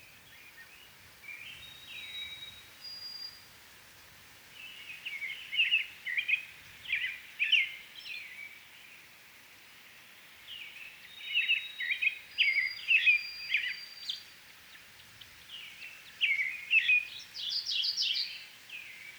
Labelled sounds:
American Robin (Turdus migratorius)
- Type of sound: song